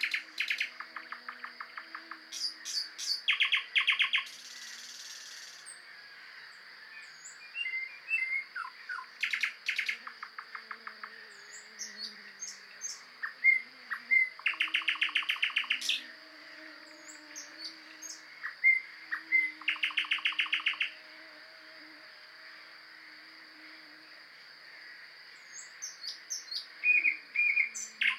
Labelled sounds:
Thrush Nightingale (Luscinia luscinia)
- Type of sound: song